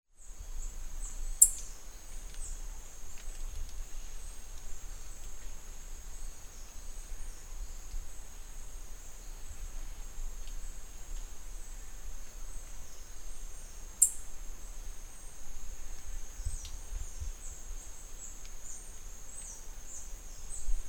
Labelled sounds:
Orange-billed Sparrow (Arremon aurantiirostris)
- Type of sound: call, song
- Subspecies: occidentalis
- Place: Reserva Mangaloma, Pichincha, Ecuador
- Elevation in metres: 725
- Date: 2012-07-10 11:07
- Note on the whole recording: The individual calling in the foreground is the target; it is calling from the ground. Another individual can be heard singing in the background. (Presumed to be a mated pair.)